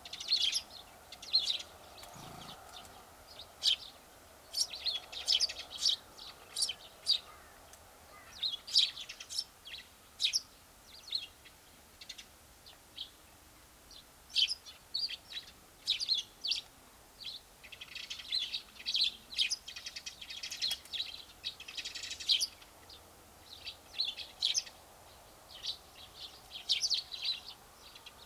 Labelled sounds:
Eurasian Tree Sparrow (Passer montanus)
- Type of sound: call